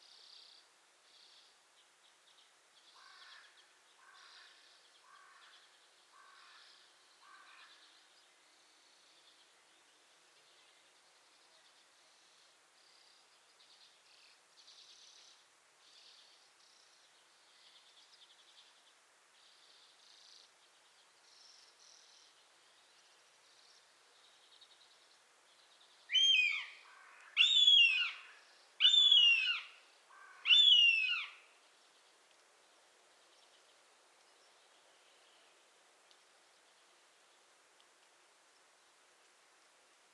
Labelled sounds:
Northern Goshawk (Accipiter gentilis)
- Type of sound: begging call